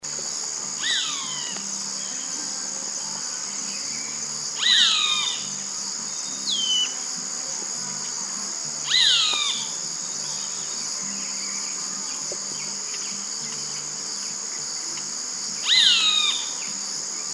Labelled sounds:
Roadside Hawk (Rupornis magnirostris)
- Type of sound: call
- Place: Pirapora, MG. Rio das Velhas, Brazil
- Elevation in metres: 500
- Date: 2002-02-11 16:22